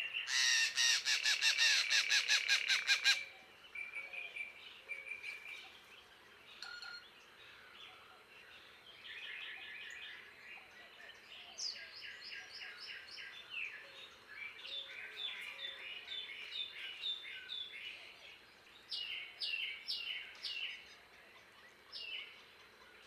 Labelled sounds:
Green Jay (Cyanocorax luxuosus)
- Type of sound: call